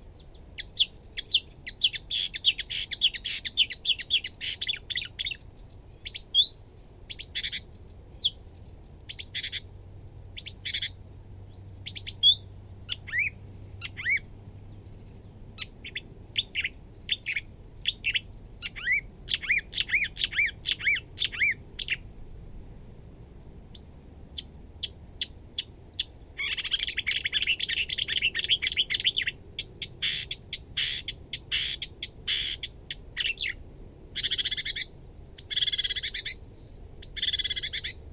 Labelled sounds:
Marsh Warbler (Acrocephalus palustris)
- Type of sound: song